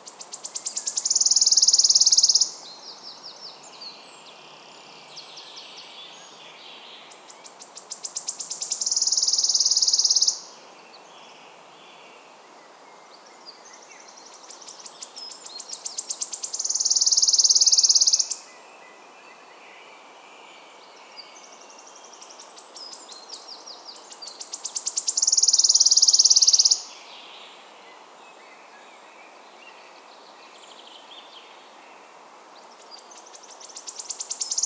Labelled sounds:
Wood Warbler (Phylloscopus sibilatrix)
- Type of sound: song